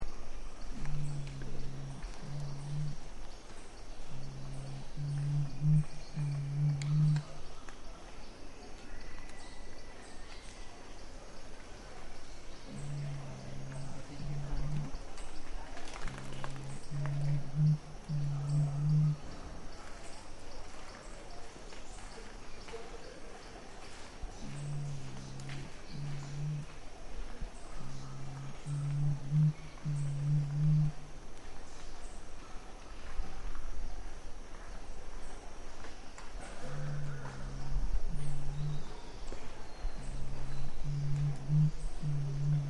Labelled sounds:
Bare-faced Curassow (Crax fasciolata)
- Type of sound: song
- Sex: male
- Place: Cristalino Jungle Lodge, MT, Brazil
- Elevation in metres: 260
- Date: 2011-09-28 06:13
- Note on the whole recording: Extended cut of naturally vocalizing male, at the lodge grounds